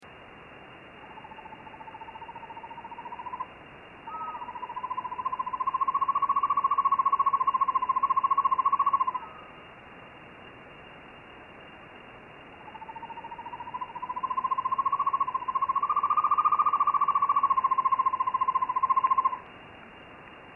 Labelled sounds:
Buff-fronted Owl (Aegolius harrisii)
- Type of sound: song
- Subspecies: iheringi
- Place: Paranã, Tocantins, Brazil
- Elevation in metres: 380
- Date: 2015-12-09 04:30
- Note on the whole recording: Together with Carlos Eduardo Agne (Cadu)